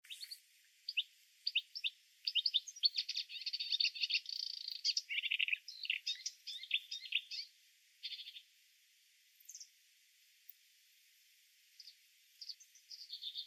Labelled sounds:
Marsh Warbler (Acrocephalus palustris)
- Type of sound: song
- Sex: male
- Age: adult
- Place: Vriescheloo, Westerwolde, Groningen, Netherlands
- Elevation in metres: 1
- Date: 2020-05-31 23:24
- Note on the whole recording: Filtered wind noise out